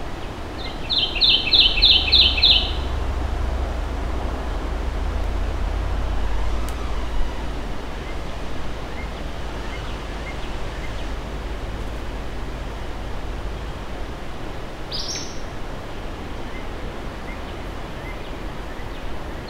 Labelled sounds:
Kentucky Warbler (Geothlypis formosa)
- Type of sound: song